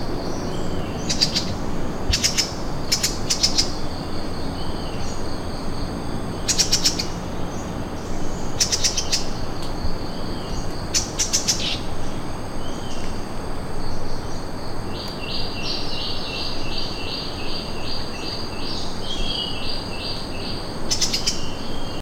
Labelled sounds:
Grey-cheeked Tit-Babbler (Mixornis flavicollis)
- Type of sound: call